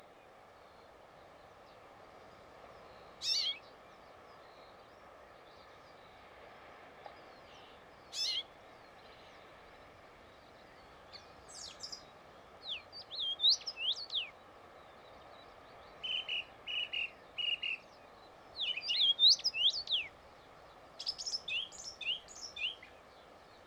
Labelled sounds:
Common Rosefinch (Carpodacus erythrinus)
- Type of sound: alarm call, song
- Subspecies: erythrinus
- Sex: male
- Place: Nienhagen, Mecklenburg-Vorpommern, Germany
- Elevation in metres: 15
- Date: 2018-06-14 05:30
- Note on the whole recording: all sounds uttered by only one adult male 3 m away. At first alarm calls then long song (two slightly different versions) in the end the normal song